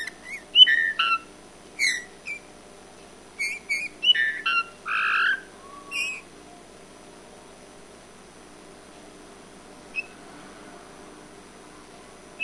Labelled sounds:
Eurasian Bullfinch (Pyrrhula pyrrhula)